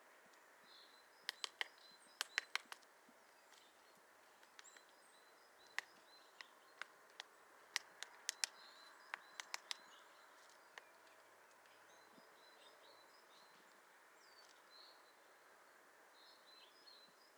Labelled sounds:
Great Spotted Woodpecker (Dendrocopos major)
- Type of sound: pecking